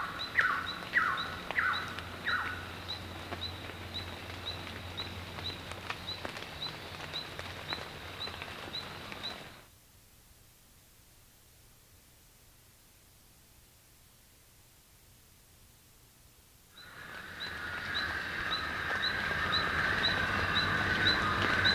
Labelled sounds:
Chestnut Wood Quail (Odontophorus hyperythrus)
- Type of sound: song